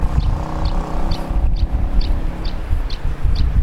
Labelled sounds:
Jalca Tapaculo (Scytalopus frankeae)
- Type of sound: song
- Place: Above Pte. Carrizales, Junin., Peru
- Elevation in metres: 3650
- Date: 2009-12-03 09:02